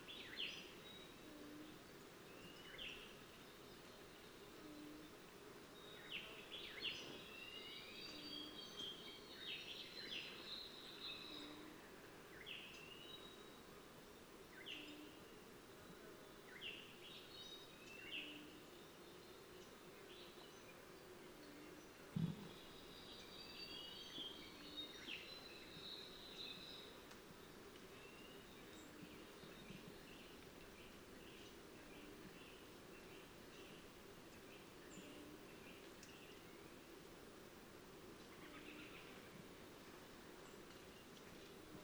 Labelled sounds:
Highland Guan (Penelopina nigra)